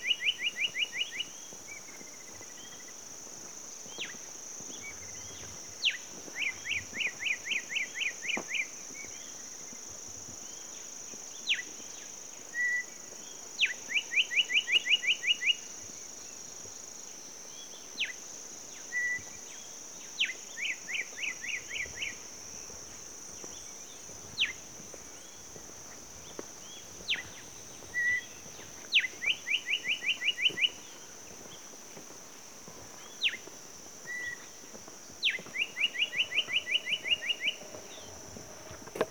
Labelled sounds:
Black-striped Sparrow (Arremonops conirostris)
- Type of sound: song